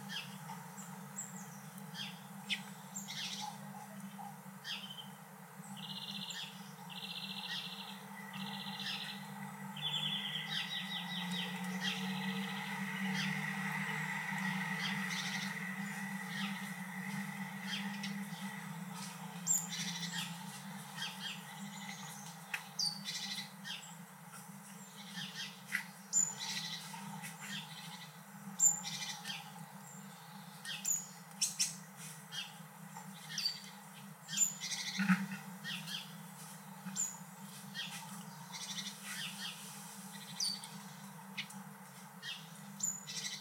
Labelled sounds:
Great Tit (Parus major)
- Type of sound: alarm call